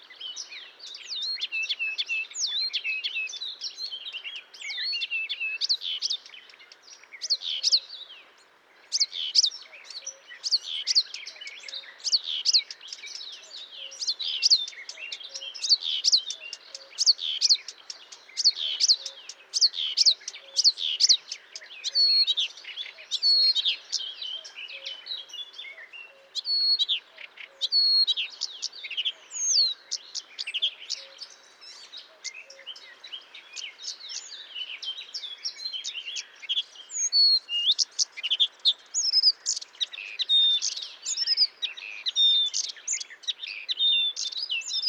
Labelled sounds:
Blyth's Reed Warbler (Acrocephalus dumetorum)
- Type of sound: song